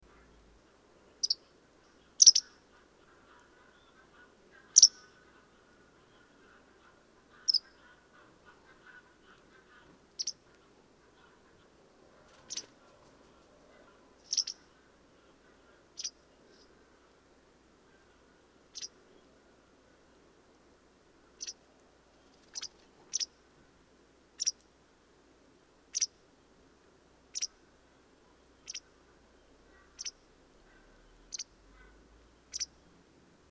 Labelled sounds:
White Wagtail (Motacilla alba)
- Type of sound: call
- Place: Thingvellir, Iceland
- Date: 2011-06-04 10:46